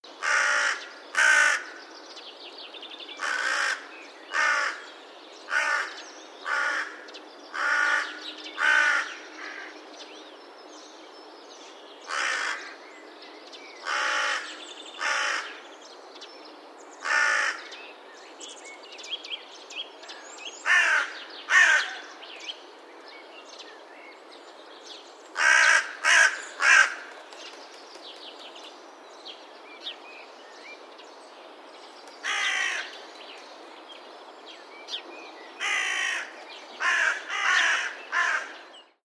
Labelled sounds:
Carrion Crow (Corvus corone)
- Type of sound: call
- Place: Bern BE, Switzerland
- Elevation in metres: 550
- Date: 2014-04-10 06:30